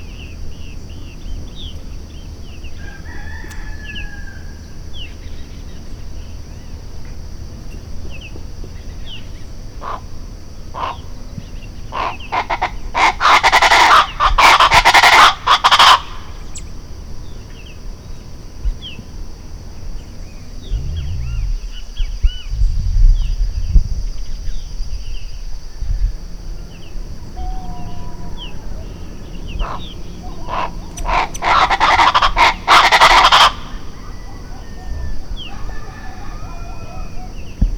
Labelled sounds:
Colombian Chachalaca (Ortalis columbiana)
- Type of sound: song